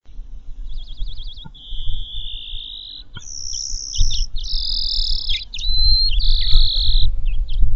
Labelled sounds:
Plain-colored Seedeater (Catamenia inornata)
- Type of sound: song
- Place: Lake Junin (Junin), Peru
- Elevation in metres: 4100
- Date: 2010-02-21
- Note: singing from a fence post